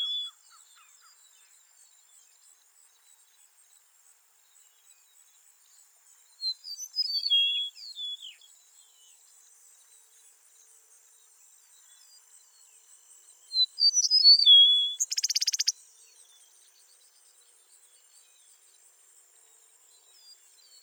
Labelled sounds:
Eastern Meadowlark (Sturnella magna)